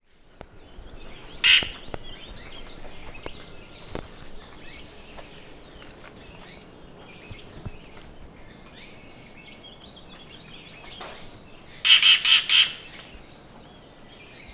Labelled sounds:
Inca Jay (Cyanocorax yncas)
- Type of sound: call
- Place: San Isidro lodge, Napo, Ecuador
- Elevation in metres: 2200
- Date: 2011-06-11 10:00